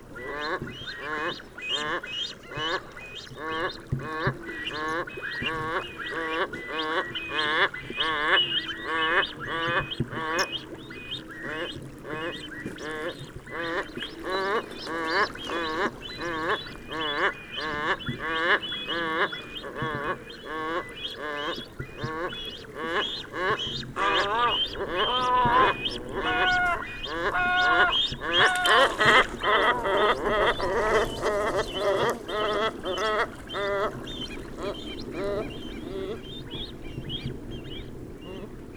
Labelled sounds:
Orinoco Goose (Neochen jubata)
- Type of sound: call, flight call, song
- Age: adult
- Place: Est Parraga, Yacuma, Beni Department, Bolivia
- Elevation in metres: 150
- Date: 2023-08-31 08:40
- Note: a family group